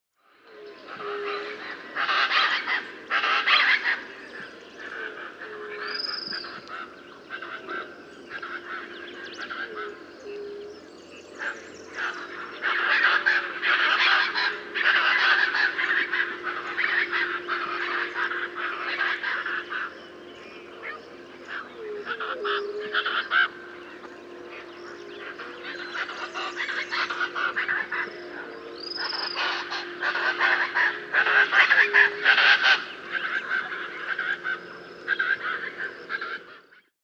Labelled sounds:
Chaco Chachalaca (Ortalis canicollis)
- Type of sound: song
- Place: Taco Pozo, Chaco, Argentina
- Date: 2013-10-22 07:00